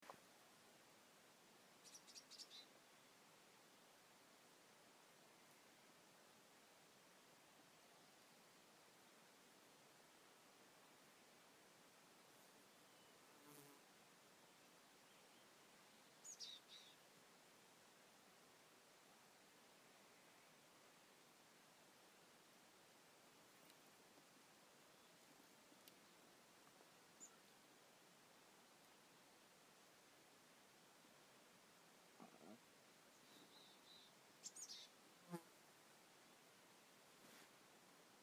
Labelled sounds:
Mountain Chickadee (Poecile gambeli)
- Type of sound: begging call, call
- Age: juvenile
- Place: Columbine Campground vicinity, Nye County, Nevada, United States
- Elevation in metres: 2600
- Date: 2015-07-07 10:30
- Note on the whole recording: This was mostly a juvenile bird calling and foraging in the foreground (about 10-15ft from me) in a dense stand of mountain mahogany with an adult bird issuing the same calls in the background. At about 1:30 the adult comes in with food and the juvenile starts begging loudly